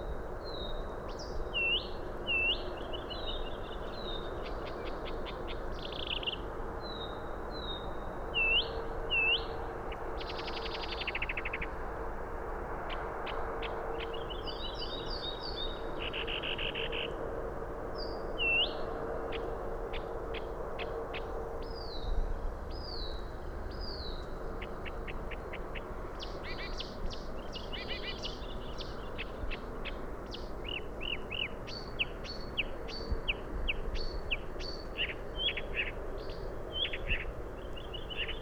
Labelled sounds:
Blyth's Reed Warbler (Acrocephalus dumetorum)
- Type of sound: song